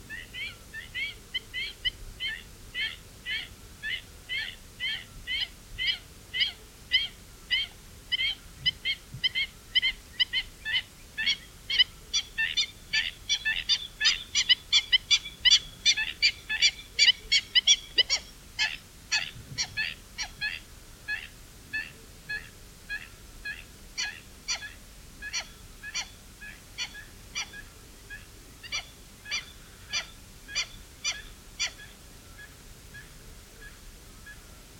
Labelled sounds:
Black-winged Stilt (Himantopus himantopus)
- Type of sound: alarm call, call
- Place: Hyères, Var, Provence-Alpes-Côte d'Azur, France
- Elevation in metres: 0
- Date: 2020-04-10 02:50